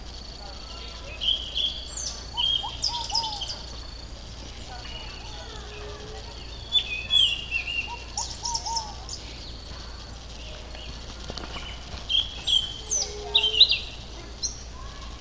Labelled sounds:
Ruddy Pigeon (Patagioenas subvinacea)
- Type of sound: song